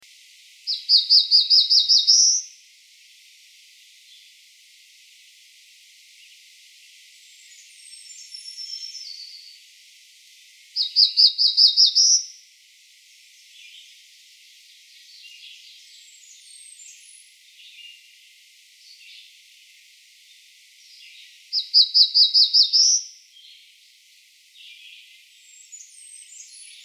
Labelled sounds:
Black-throated Blue Warbler (Setophaga caerulescens)
- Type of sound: song
- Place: Gunflint Trail, Cook Co., Minnesota, United States
- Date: 2007-06-12 09:00